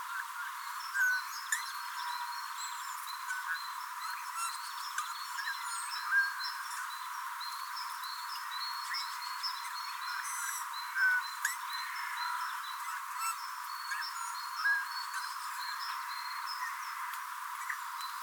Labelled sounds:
Eurasian Bullfinch (Pyrrhula pyrrhula)
- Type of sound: song